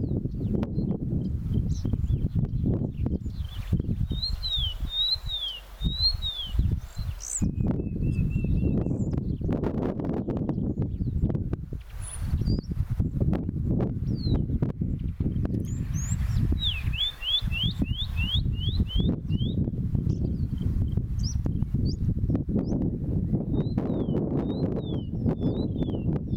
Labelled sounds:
Kalahari Scrub Robin (Cercotrichas paena)
- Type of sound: call